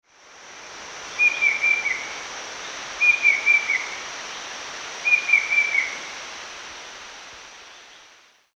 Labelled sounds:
Banded Bay Cuckoo (Cacomantis sonneratii)
- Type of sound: song
- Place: Seima Biodiversity Conservation Area, Cambodia
- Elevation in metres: 400